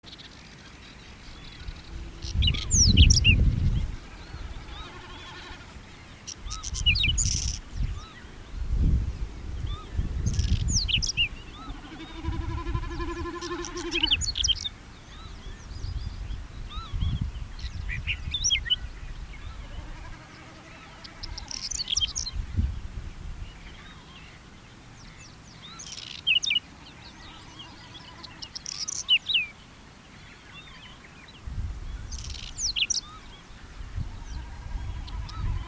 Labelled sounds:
Whinchat (Saxicola rubetra)
- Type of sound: song
- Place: Khvadukasy, Krasnochetayskiy rayon, Chuvashia, Russian Federation
- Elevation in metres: 70
- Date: 2016-05-31 04:00